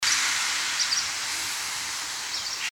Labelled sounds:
Hume's Leaf Warbler (Phylloscopus humei)
- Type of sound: call
- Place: Gorsebos, Purmerend, Noord-Holland, Netherlands
- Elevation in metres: 0
- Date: 2022-12-20 15:30